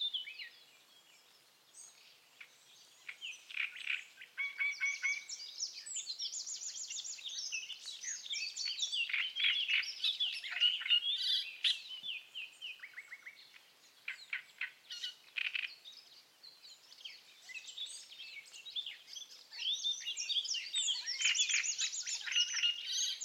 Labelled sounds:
Great Reed Warbler (Acrocephalus arundinaceus)
- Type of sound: song